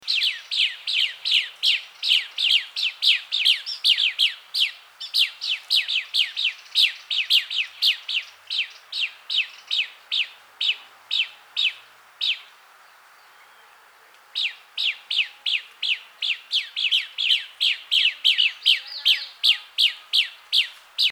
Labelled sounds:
Striated Babbler (Argya earlei)
- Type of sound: call
- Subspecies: sonivia
- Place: Harike wetlands, Talwandi Nepalan, Ferozepur, Punjab, India
- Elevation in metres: 220
- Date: 2016-01-14 10:10